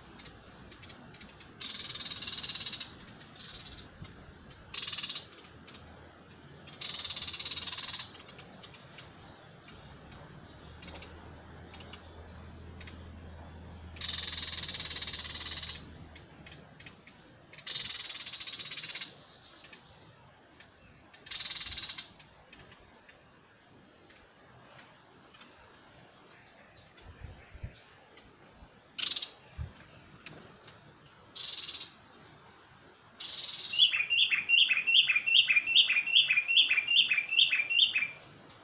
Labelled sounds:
Bay Wren (Cantorchilus nigricapillus)